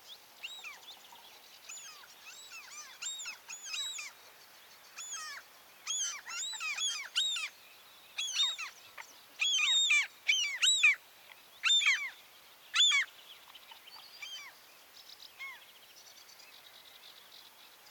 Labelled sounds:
Common Gull (Larus canus)
- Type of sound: alarm call